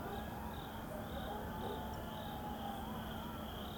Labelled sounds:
Song Thrush (Turdus philomelos)
- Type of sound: nocturnal flight call
- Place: Sakhalvasho, Adjara, Georgia
- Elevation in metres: 340
- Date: 2021-09-16 00:27